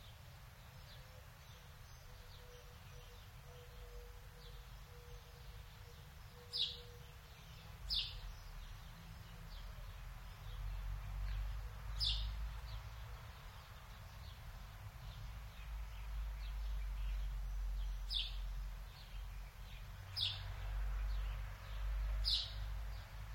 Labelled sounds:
House Sparrow (Passer domesticus)